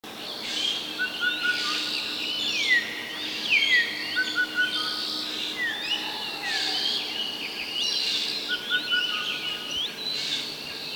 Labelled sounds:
Indian Cuckoo (Cuculus micropterus)
- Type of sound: song
- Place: Kaziranga National Park, Assam near park entrance, India
- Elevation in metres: 80
- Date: 2017-03-08 05:30